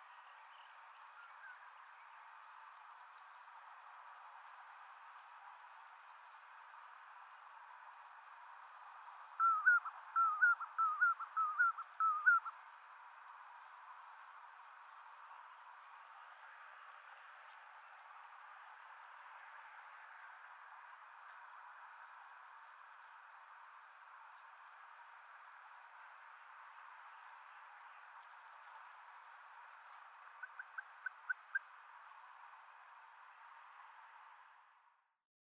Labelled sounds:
Common Poorwill (Phalaenoptilus nuttallii)